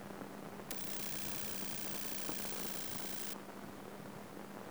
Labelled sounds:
Toothless Bush-cricket (Rhacocleis edentata)
- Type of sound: calling song
- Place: Lefkada, environs of Kalamitsi, Greece
- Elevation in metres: 200
- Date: 1986-08-03